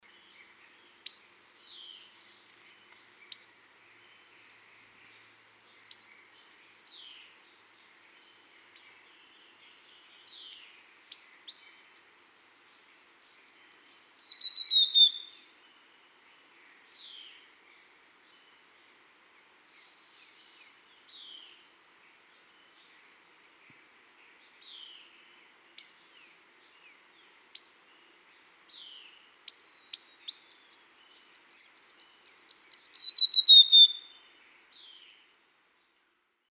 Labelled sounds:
White-rimmed Warbler (Myiothlypis leucoblephara)
- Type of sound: call, song
- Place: Itatiaia National Park. Agulhas Negras road, Brazil
- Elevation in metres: 1800
- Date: 2001-03-17 06:42
- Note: High altitude montane forest. Same bird as recorded in XC316908